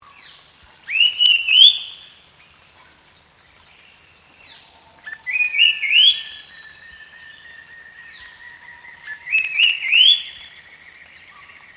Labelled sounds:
White-chested Babbler (Pellorneum rostratum)
- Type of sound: song
- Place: Sukau, Lower Kinabatangan River, Sabah, Borneo, Malaysia